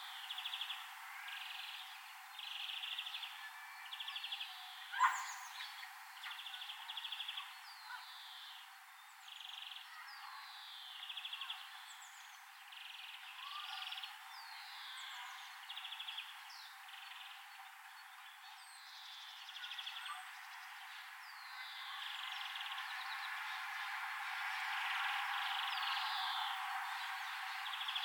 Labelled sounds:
European Greenfinch (Chloris chloris)